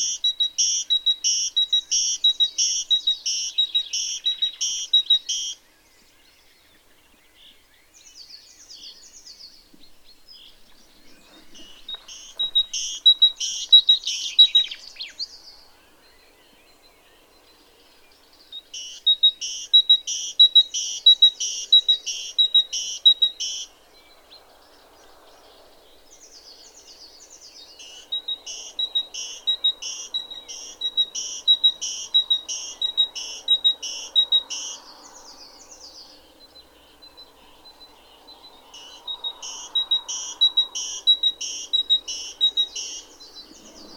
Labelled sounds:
Great Tit (Parus major)
- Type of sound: song